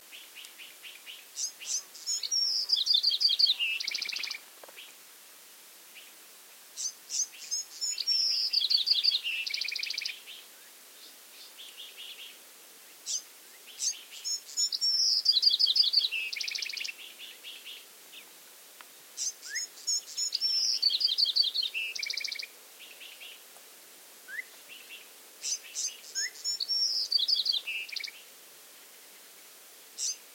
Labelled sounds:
Bewick's Wren (Thryomanes bewickii)
- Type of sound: call, song
- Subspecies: eremophilus
- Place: United States Bill Williams River NWR, Arizona, United States
- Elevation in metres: 150
- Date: 2013-02-16 09:30